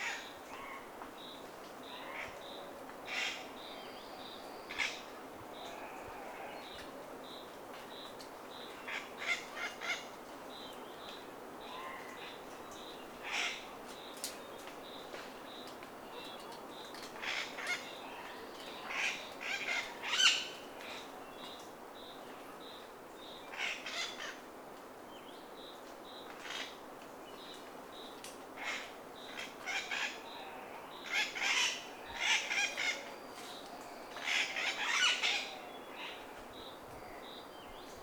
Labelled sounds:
Scarlet-fronted Parakeet (Psittacara wagleri)
- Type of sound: call